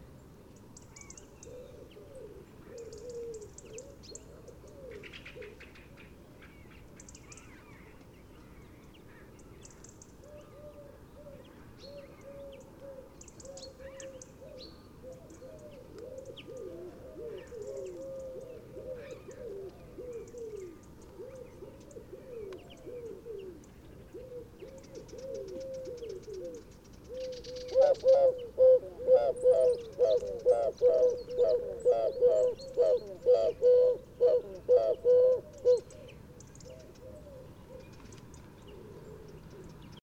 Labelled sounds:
Eurasian Collared Dove (Streptopelia decaocto)
- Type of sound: song